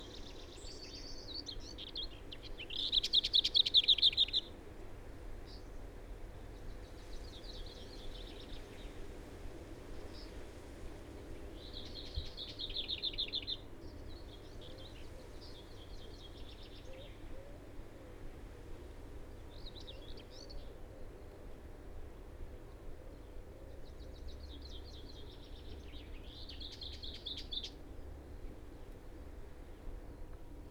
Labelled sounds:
Lesser Whitethroat (Curruca curruca)
- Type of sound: song
- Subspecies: curruca
- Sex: male
- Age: adult
- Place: Ryedale District, (near Helperthorpe), North Yorkshire, England, United Kingdom
- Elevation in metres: 90
- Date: 2021-05-05 06:37